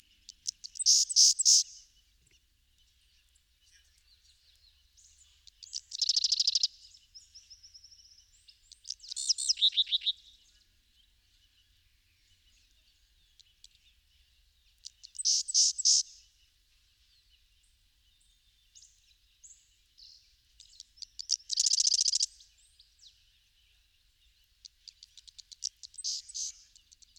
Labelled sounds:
Grass Wren (Cistothorus platensis)
- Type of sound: song
- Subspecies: tinnulus
- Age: adult
- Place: Parque Ecológico de Xochimilco, Mexico
- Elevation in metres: 2200
- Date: 2020-09-10 10:00
- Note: wildtronics mono amplified Tascam Dr05 audacity normalized -10db aufilter for low noise reduction